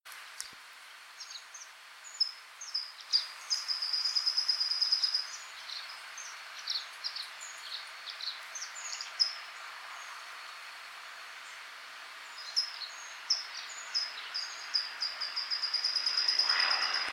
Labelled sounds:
California Towhee (Melozone crissalis)
- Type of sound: song
- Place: Putah Creek Riparian Area, Davis, Yolo Cty, California, United States
- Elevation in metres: 20
- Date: 2017-05-15 18:00